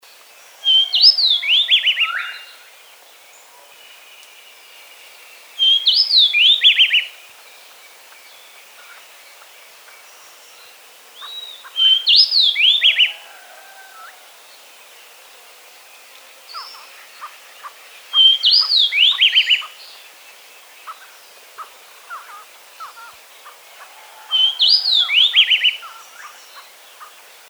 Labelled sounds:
Speckle-breasted Wren (Pheugopedius sclateri)
- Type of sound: song
- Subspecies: paucimaculatus
- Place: Jorupe reserve, east of Macará, Loja, Ecuador
- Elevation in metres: 600
- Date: 2003-01-26 07:00